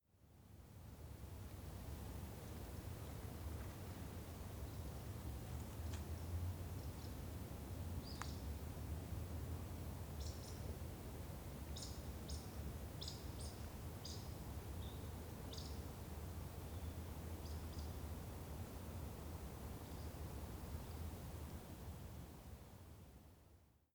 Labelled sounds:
Eurasian Woodcock (Scolopax rusticola)
- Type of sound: flight call
- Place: Naturpark Stromberg-Heuchelberg, Baden-Württemberg, Germany
- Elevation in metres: 300
- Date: 2021-05-08 21:44
- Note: Roding area of Eurasian Woodcock Scolopax rusticola in mixed forest. Recording starts with distant approach of singing / calling Woodcock(s). Extract of XC650928. Equipment: Sony PCM-D100